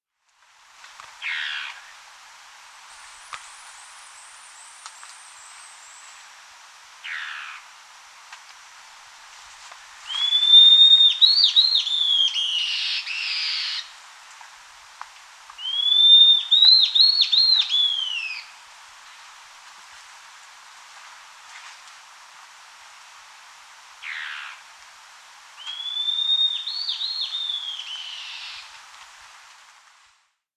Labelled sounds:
Hairy-crested Antbird (Rhegmatorhina melanosticta)
- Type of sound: call, song
- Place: Amazon Manu Lodge, Madre de Dios, Peru
- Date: 2009-07-26 07:30
- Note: ID certainty 100%. (Archiv. tape 544 side A track 164 seq. B)